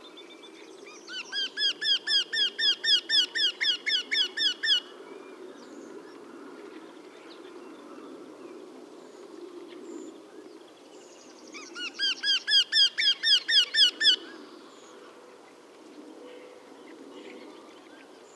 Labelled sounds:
Eurasian Wryneck (Jynx torquilla)
- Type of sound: song